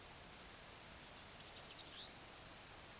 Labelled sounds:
Bell's Vireo (Vireo bellii)
- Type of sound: song
- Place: Panamint, Inyo County, California, United States
- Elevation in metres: 1000
- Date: 2021-06-05 08:00
- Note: Sounds similar to Bell's Vireo, though a pretty uncommon species for this area. Maybe just a lost migrant?